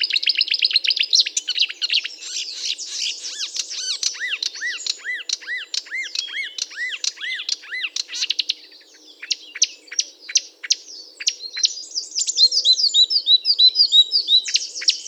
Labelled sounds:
Marsh Warbler (Acrocephalus palustris)
- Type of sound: song